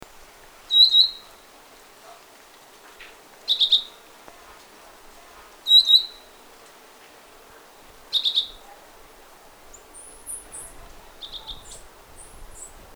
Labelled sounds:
Yellow-throated Euphonia (Euphonia hirundinacea)
- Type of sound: call
- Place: Cañon del Sumidero, Chiapas, Mexico
- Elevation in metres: 1200
- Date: 2015-03-21 13:11